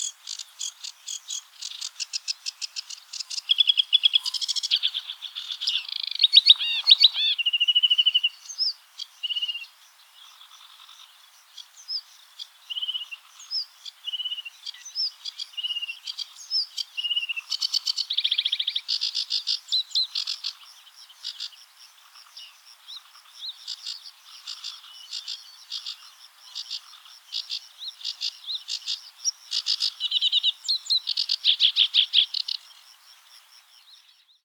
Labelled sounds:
Sedge Warbler (Acrocephalus schoenobaenus)
- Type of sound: song